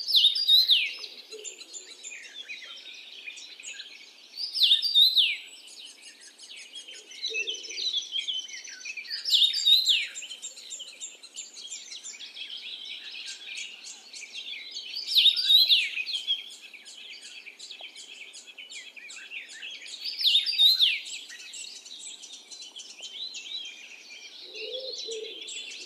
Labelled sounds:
Common Rosefinch (Carpodacus erythrinus)
- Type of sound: song